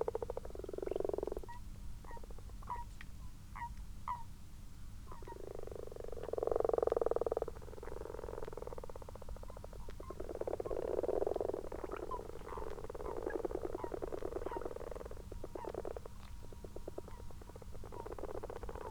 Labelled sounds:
Common Frog (Rana temporaria)
- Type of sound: advertisement call